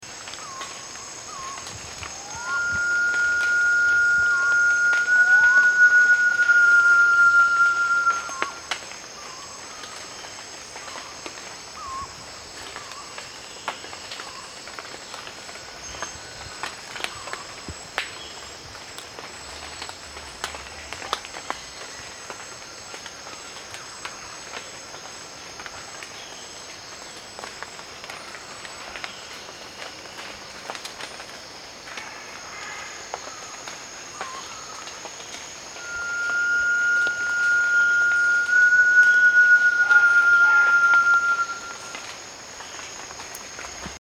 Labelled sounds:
Brazilian Tinamou (Crypturellus strigulosus)
- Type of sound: song
- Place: Parauapebas, Para, Brazil
- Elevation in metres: 440
- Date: 2020-03-11 06:30